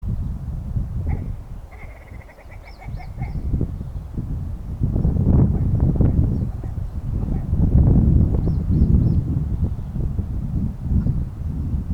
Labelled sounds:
Willow Ptarmigan (Lagopus lagopus)
- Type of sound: song
- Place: Purovsky District, Yamalo-Nenets Autonomous Okrug, Russian Federation
- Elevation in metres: 60
- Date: 2018-06-05 01:30